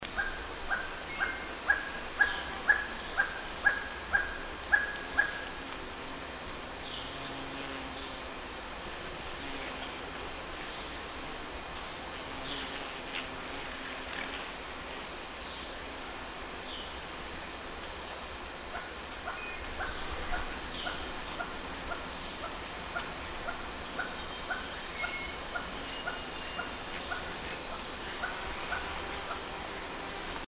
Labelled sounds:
Emerald Toucanet (Aulacorhynchus prasinus)
- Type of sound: call
- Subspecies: virescens
- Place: Finca Las Nubes, overlook 1, Guatemala
- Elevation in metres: 1600
- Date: 2013-03-07 11:00
- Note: Bird across the forested gulley from one of the overlooks